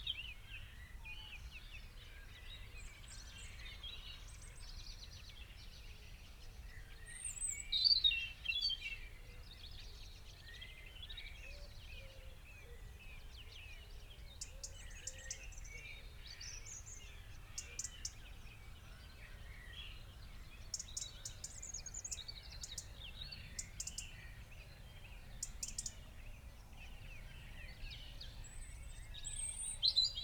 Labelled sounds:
European Robin (Erithacus rubecula)